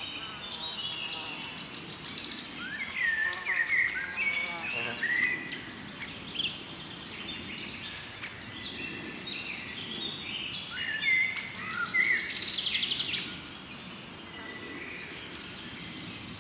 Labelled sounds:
Collared Flycatcher (Ficedula albicollis)
- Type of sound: song